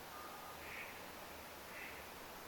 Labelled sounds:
Mallard (Anas platyrhynchos)
- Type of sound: call
- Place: Cuenca de Pamplona (near Pamplona), Navarra, Navarra, Spain
- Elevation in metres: 440
- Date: 2020-02-07 03:30